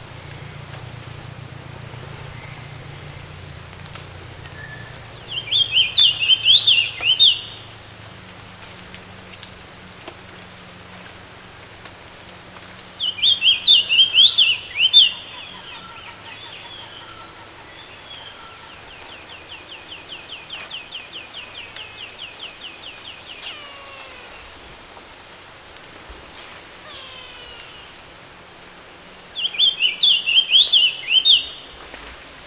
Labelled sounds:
Cream-throated White-eye (Zosterops atriceps)
- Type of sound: song